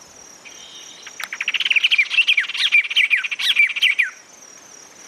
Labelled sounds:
White-rumped Tanager (Cypsnagra hirundinacea)
- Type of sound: song
- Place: São Roque de Minas, Minas Gerais, Brazil
- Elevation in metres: 850
- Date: 2013-05-08 09:00